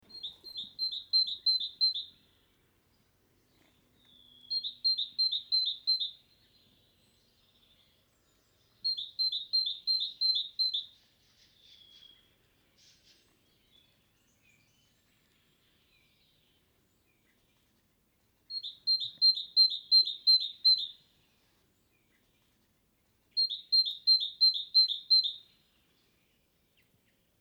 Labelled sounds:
Great Tit (Parus major)
- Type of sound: song
- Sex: male
- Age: adult
- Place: Helgøya, Ringsaker, Hedmark, Norway
- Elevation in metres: 280
- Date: 2022-04-16 13:13